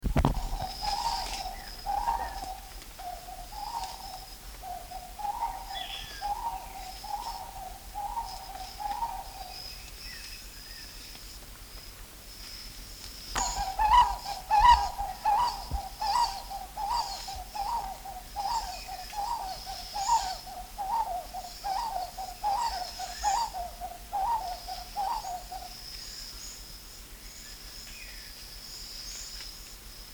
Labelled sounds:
Marbled Wood Quail (Odontophorus gujanensis)
- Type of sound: song
- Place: Cristalino Jungle Lodge, MT, Brazil
- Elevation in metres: 240
- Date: 2004-06-03
- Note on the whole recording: Previously published on AVoCet as AV10131. Certainty: 100%. ID determined by: not specifically indicated; recordist normally sees birds recorded and indicates if any question; matches XC cuts. GPS: Google Earth